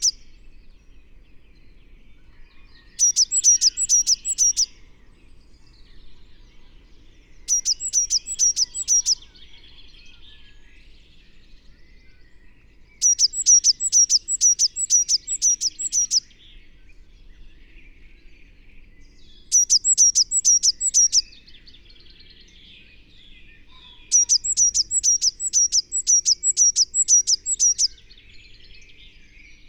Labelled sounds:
Eurasian Blue Tit (Cyanistes caeruleus)
- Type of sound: call